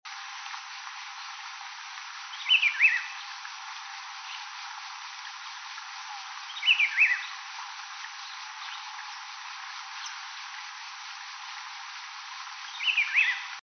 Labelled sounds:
Rufous-browed Peppershrike (Cyclarhis gujanensis)
- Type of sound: song
- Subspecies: cantica
- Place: Granja Villa Luz / Guadalupe, Huila, Colombia
- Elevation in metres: 900
- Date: 2021-03-20 09:00